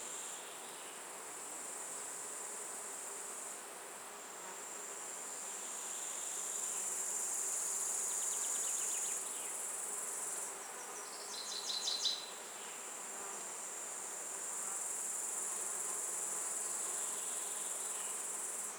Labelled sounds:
Common Chaffinch (Fringilla coelebs)
- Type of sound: song